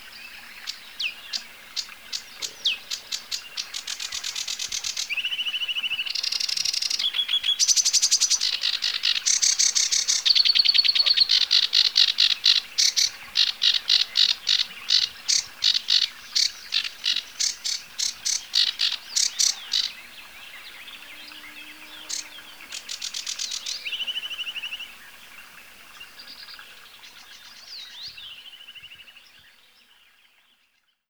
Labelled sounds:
Sedge Warbler (Acrocephalus schoenobaenus)
- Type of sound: song